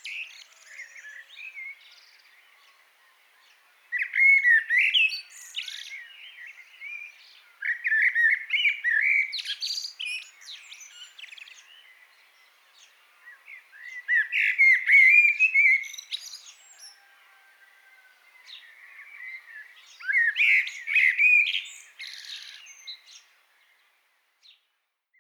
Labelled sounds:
Common Blackbird (Turdus merula)
- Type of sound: song